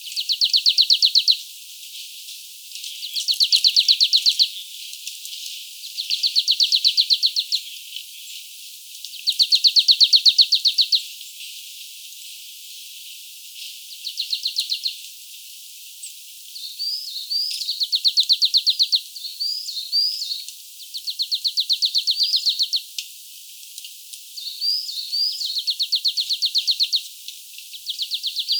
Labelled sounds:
Marsh Tit (Poecile palustris)
- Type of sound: song
- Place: Xonrupt-Longemer, Vosges, Grand Est, France
- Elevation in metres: 1100
- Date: 2017-01-22 12:00